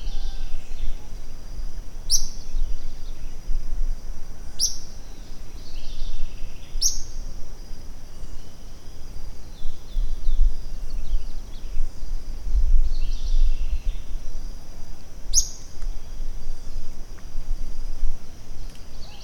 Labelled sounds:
Olive-faced Flatbill (Tolmomyias viridiceps)
- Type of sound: song